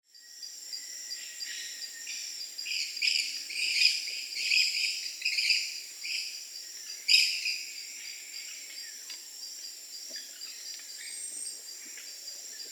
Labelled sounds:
Black-capped Parakeet (Pyrrhura rupicola)
- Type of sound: flight call
- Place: ARCC, Madre de Dios, Peru
- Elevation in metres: 240
- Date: 2013-02-27 06:44